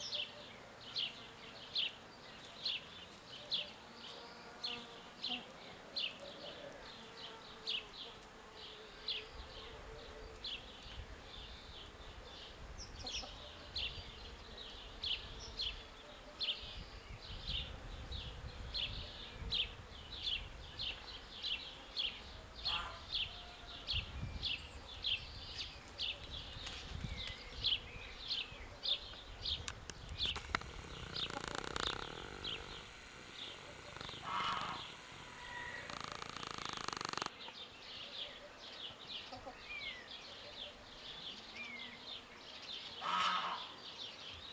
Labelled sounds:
House Sparrow (Passer domesticus)
- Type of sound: song